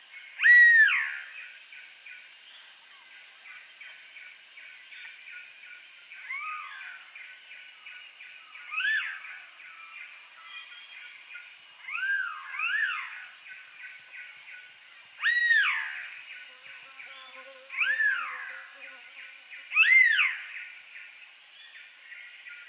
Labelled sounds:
Banded Broadbill (Eurylaimus javanicus)